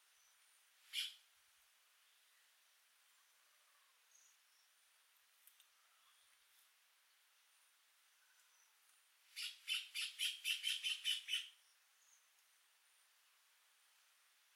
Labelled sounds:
White-billed Buffalo Weaver (Bubalornis albirostris)
- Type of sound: call